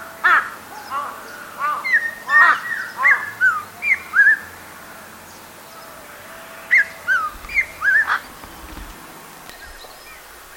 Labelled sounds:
Giant Laughingthrush (Ianthocincla maxima)